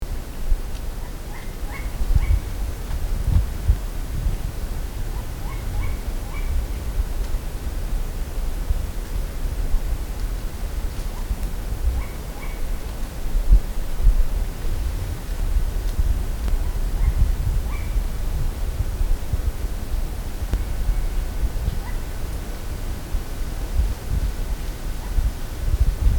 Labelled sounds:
Tawny Owl (Strix aluco)
- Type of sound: alarm call
- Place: Richarville, Essonne, Île-de-France, France
- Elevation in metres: 140
- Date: 2014-11-02 06:00